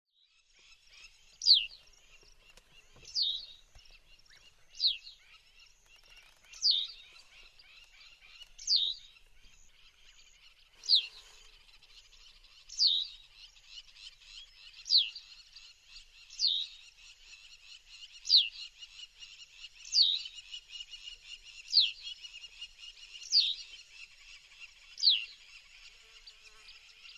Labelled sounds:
Plain-backed Pipit (Anthus leucophrys)
- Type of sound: song
- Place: Queen Elizabeth National Park, Uganda
- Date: 2022-06-23 07:00
- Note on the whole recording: Song perched and in flight